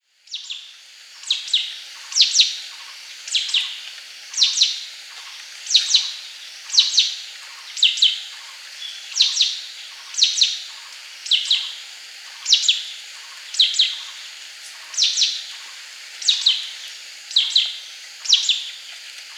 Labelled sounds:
Mountain Bulbul (Ixos mcclellandii)
- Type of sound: call
- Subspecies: similis
- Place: Phu Chi Dao, Wiang Kaen District, Chiang Rai, Thailand
- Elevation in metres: 1500
- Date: 2023-02-19 15:11